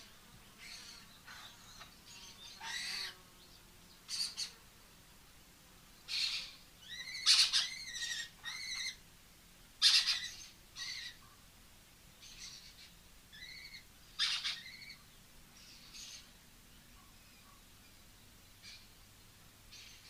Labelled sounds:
Lesser Kestrel (Falco naumanni)